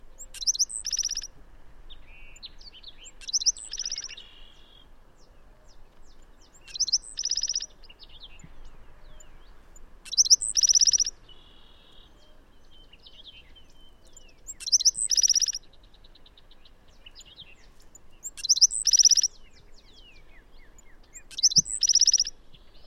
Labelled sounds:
Black-throated Sparrow (Amphispiza bilineata)
- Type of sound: song
- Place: General Bravo, Nuevo León, Mexico
- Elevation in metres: 260
- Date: 2017-04-11 10:00